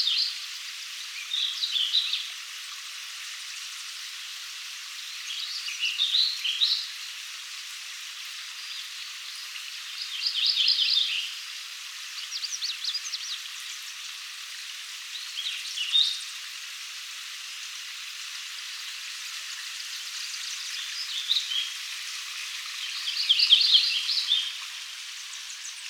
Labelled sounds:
Mourning Warbler (Geothlypis philadelphia)
- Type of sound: song